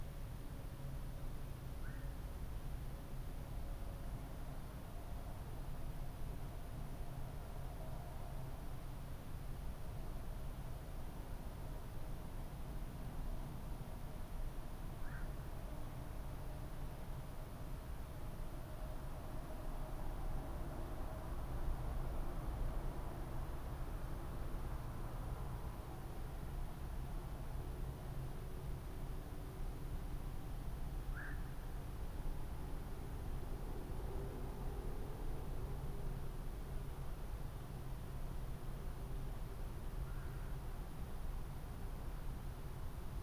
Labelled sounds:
Black-crowned Night Heron (Nycticorax nycticorax)
- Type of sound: flight call
- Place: Dresden, Dresden, Sachsen, Germany
- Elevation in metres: 110
- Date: 2019-04-23 02:29